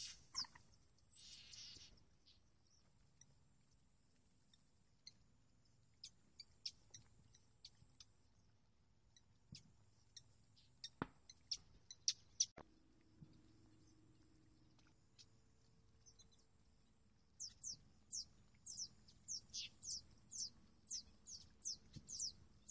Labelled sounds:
Black-headed Weaver (Ploceus melanocephalus)